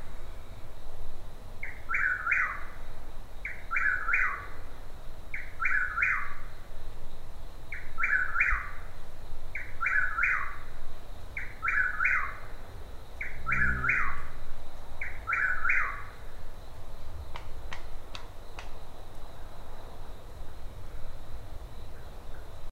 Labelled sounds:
Chuck-will's-widow (Antrostomus carolinensis)
- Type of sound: song